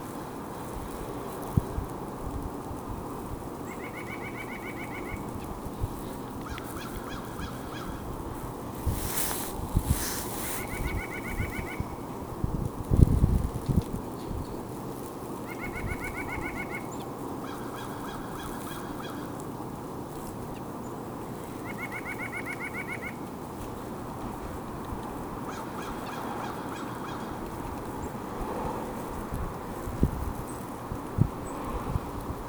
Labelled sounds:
White-breasted Nuthatch (Sitta carolinensis)